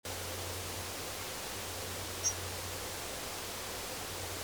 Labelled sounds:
Spotted Flycatcher (Muscicapa striata)
- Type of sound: call, flight call, nocturnal flight call
- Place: Sgeith Chùrr, Highland, Scotland, United Kingdom
- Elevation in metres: 220
- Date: 2020-06-04 01:17